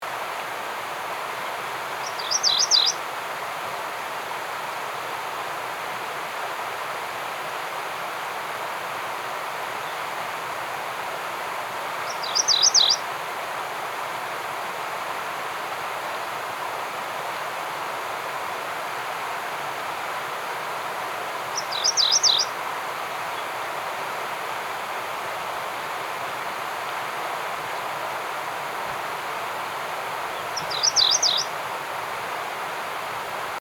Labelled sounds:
MacGillivray's Warbler (Geothlypis tolmiei)
- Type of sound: song
- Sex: male
- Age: adult
- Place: Belfort, Mono County, California, United States
- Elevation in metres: 2800
- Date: 2022-07-01 09:30
- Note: About 30m away in conifer stand with willow understory along mountain stream